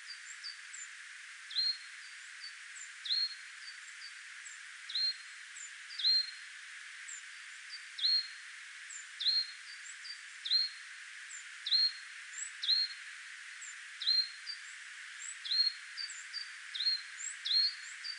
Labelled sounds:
Coal Tit (Periparus ater)
- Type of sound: call